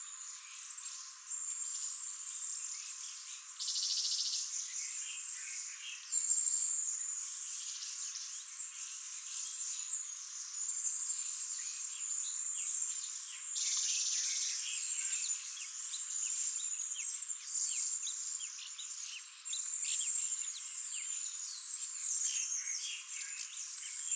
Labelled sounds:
Huet's Fulvetta (Alcippe hueti)
- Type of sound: alarm call